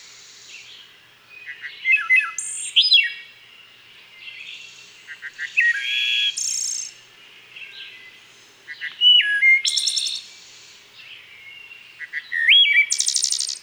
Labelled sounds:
Wood Thrush (Hylocichla mustelina)
- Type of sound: dawn song